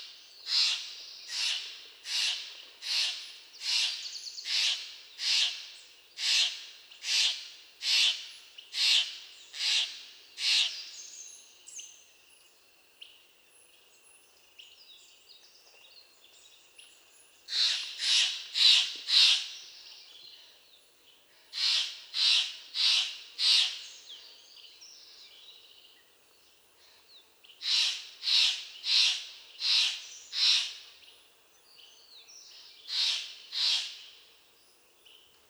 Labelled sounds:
Steller's Jay (Cyanocitta stelleri)
- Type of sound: call
- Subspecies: restricta
- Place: San Pablo Etla, San Pablo Etla, Oaxaca, Mexico
- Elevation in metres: 2300
- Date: 2023-07-01 08:04